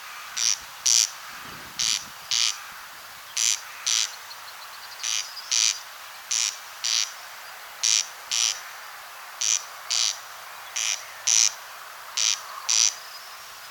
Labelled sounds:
Corn Crake (Crex crex)
- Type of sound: song
- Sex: male
- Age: adult
- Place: Zagreb, City of Zagreb, Croatia
- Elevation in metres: 120
- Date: 2022-05-22 19:45